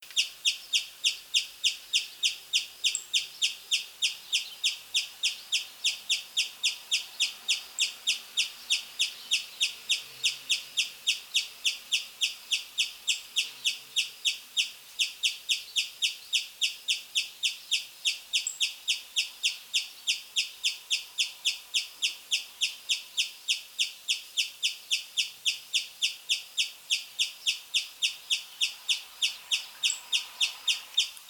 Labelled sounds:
Sombre Hummingbird (Eupetomena cirrochloris)
- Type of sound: song
- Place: Timbó, Timbó, Santa Catarina, Brazil
- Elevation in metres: 90
- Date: 2013-05-16 11:18